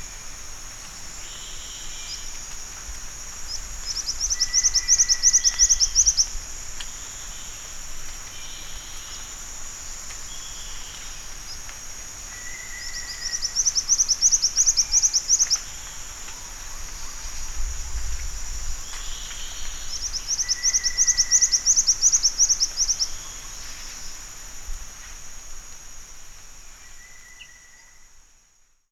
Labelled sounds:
Bar-winged Flycatcher-shrike (Hemipus picatus)
- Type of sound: song